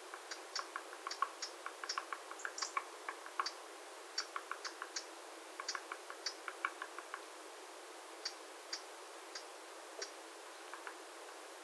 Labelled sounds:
Great Spotted Woodpecker (Dendrocopos major)